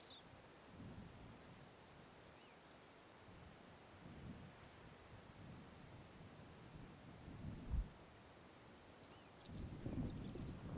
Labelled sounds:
Northern Wheatear (Oenanthe oenanthe)
- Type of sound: song